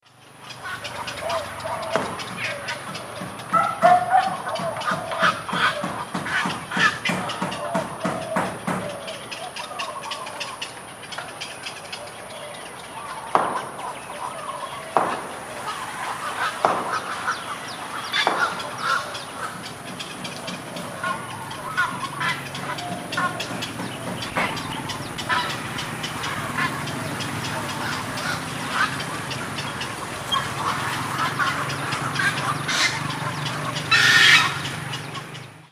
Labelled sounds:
Black-crowned Night Heron (Nycticorax nycticorax)
- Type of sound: call
- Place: Sabak Bernam (near Sekinchan), Selangor, Malaysia
- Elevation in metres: 10
- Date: 2018-12-26 13:00